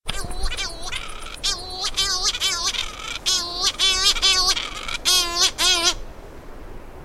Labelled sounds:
Cory's Shearwater (Calonectris borealis)
- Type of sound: call
- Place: Madeira, Madeira, Portugal
- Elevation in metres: 50
- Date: 2013-08-01 22:30